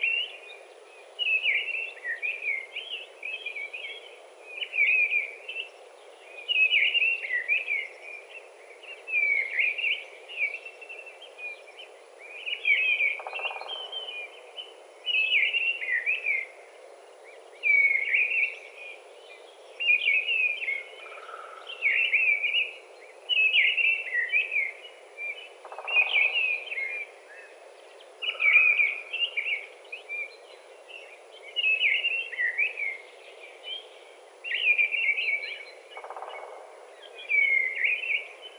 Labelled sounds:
Mistle Thrush (Turdus viscivorus)
- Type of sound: song